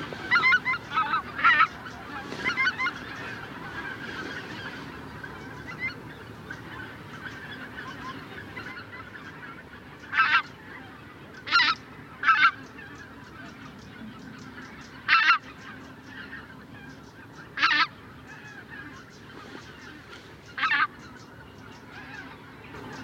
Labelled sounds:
Greater White-fronted Goose (Anser albifrons)
- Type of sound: flight call